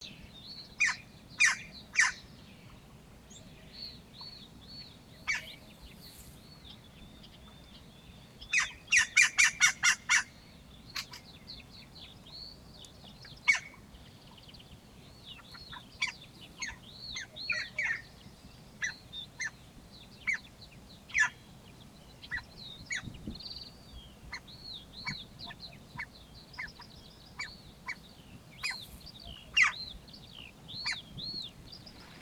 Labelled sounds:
European Green Woodpecker (Picus viridis)
- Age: juvenile
- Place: Oder-Spree (near Spreenhagen), Brandenburg, Germany
- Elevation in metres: 30
- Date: 2017-06-28 08:00